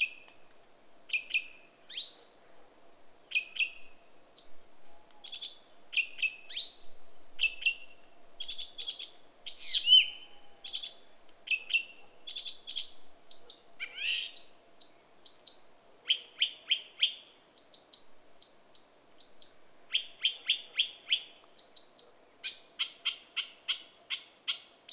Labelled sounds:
Blyth's Reed Warbler (Acrocephalus dumetorum)